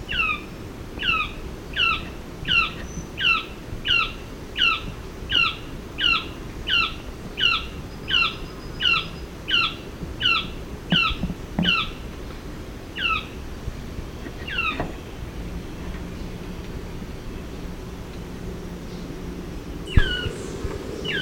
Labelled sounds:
El Oro Tapaculo (Scytalopus robbinsi)
- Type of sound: song